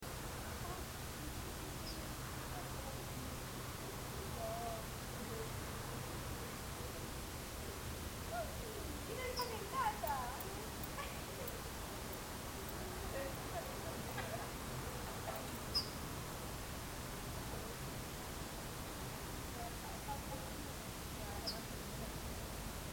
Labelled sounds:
Ortolan Bunting (Emberiza hortulana)
- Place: Leno, Provincia di Brescia, Lombardia, Italy
- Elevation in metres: 70
- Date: 2021-09-15 22:30